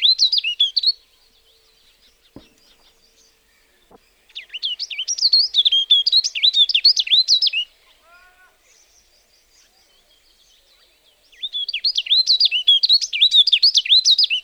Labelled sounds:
Rufous-vented Grass Babbler (Laticilla burnesii)
- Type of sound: song